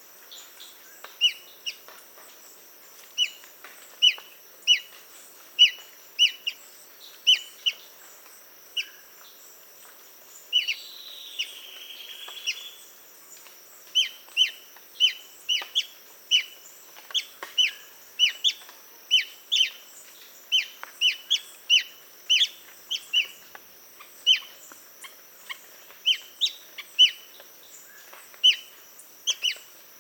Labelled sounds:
Ferruginous Antbird (Drymophila ferruginea)
- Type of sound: call